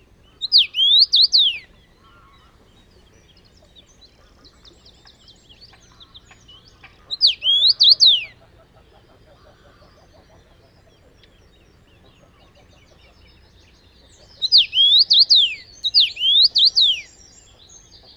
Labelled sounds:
Common Rosefinch (Carpodacus erythrinus)
- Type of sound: song